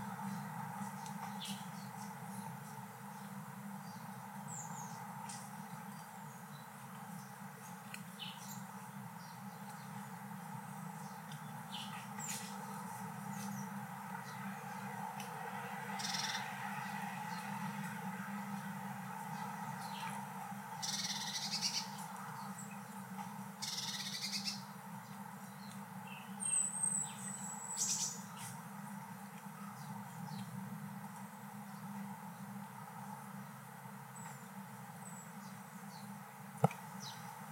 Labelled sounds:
Great Tit (Parus major)